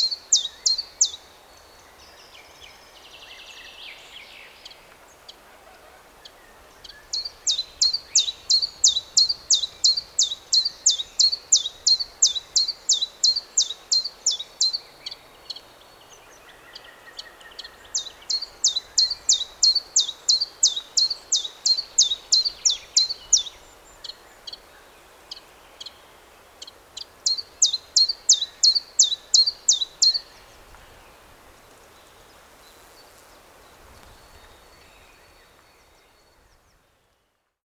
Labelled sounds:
Common Chiffchaff (Phylloscopus collybita)
- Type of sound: song